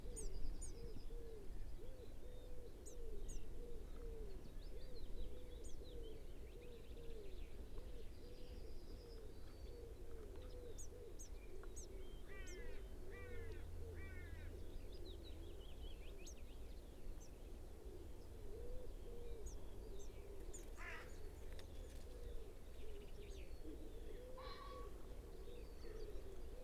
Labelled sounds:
Common Chaffinch (Fringilla coelebs)
- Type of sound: call
- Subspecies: coelebs
- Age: adult
- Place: Ryedale District, (near West Lutton), North Yorkshire, England, United Kingdom
- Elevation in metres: 100
- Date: 2021-04-29 08:13